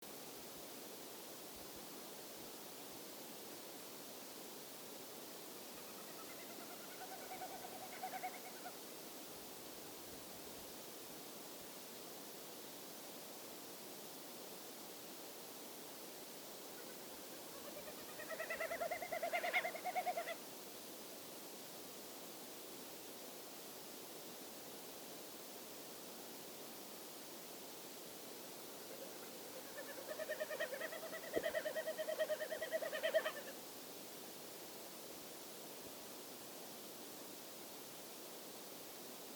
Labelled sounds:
Wilson's Snipe (Gallinago delicata)
- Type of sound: song
- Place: Kings Hill Area, Little Belts, Lewis and Clark National Forest, Cascade County, Montana, United States
- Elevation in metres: 2300
- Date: 2017-05-06 23:16